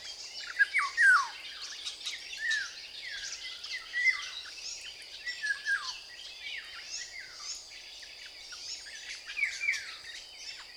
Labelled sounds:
Eurasian Golden Oriole (Oriolus oriolus)